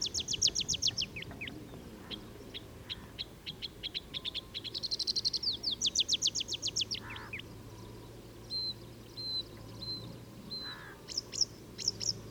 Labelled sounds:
Singing Bush Lark (Mirafra cantillans)